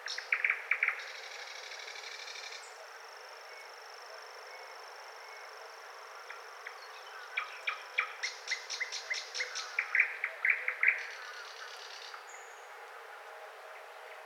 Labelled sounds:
Thrush Nightingale (Luscinia luscinia)
- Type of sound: song